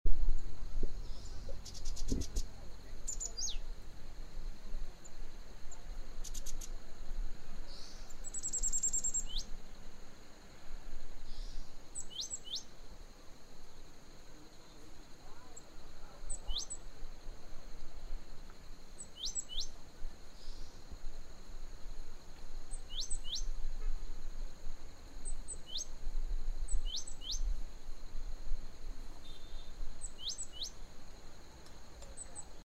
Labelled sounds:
Green-backed Tit (Parus monticolus)
- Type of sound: call
- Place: Singhik, North Sikkim, Sikkim, India
- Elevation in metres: 1400
- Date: 2021-10-14 16:00